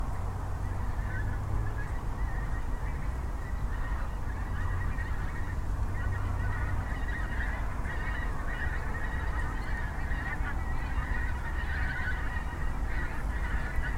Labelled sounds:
Pink-footed Goose (Anser brachyrhynchus)
- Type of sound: nocturnal flight call
- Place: Jarrow, County Durham, Great Britain, United Kingdom
- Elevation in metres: 30
- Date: 2020-10-10 19:37